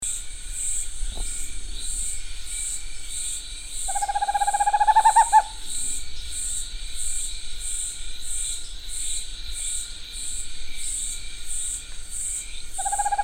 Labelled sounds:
Tropical Screech Owl (Megascops choliba)
- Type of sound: song
- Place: Reserva Ecológica de Guapi Açu (REGUA), RJ, Brazil
- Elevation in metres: 30
- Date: 2014-09-22 21:00
- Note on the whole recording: Song from bird on volunteer grounds right outside my dorm room. You can actually hear the snoring from my next door neighbor!